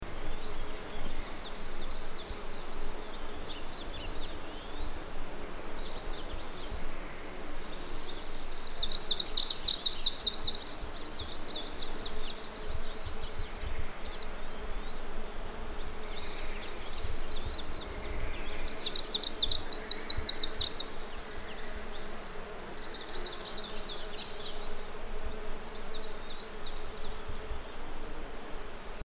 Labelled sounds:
Sichuan Treecreeper (Certhia tianquanensis)
- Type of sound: song
- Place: Tang Jia He Nature Reserve, Sichuan, China
- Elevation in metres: 2400
- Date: 2012-06-18 14:40
- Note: The first song (with accompanying descending trill) is the treecreeper. The song is not very loud and easily overlooked